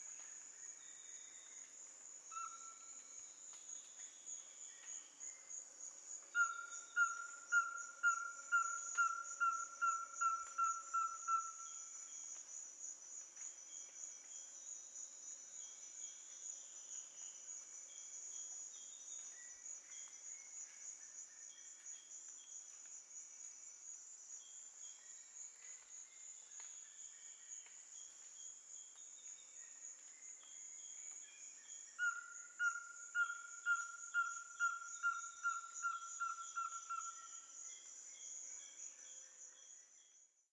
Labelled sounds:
Rusty-belted Tapaculo (Liosceles thoracicus)
- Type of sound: song